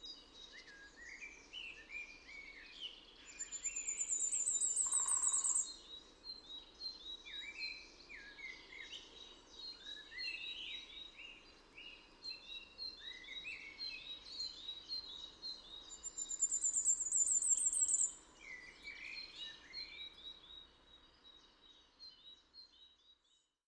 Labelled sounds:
Common Firecrest (Regulus ignicapilla)
- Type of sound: song